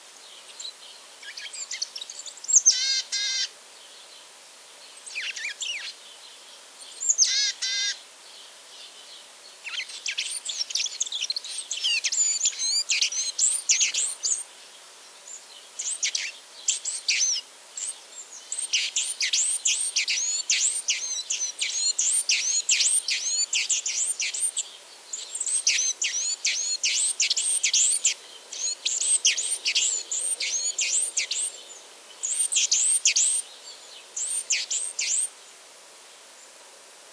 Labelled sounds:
Willow Tit (Poecile montanus)